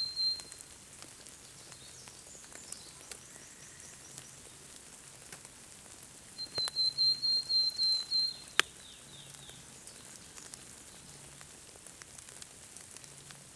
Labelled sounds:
Willow Tit (Poecile montanus)